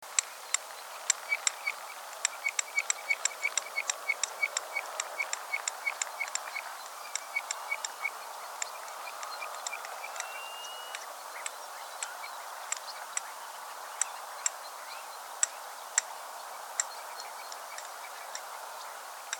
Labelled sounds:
Desert Cisticola (Cisticola aridulus)
- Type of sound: song
- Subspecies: kalahari
- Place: Benfontijn Gamereserve, Lejweleputswa, Free State, South Africa
- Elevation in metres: 1200
- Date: 2013-01-07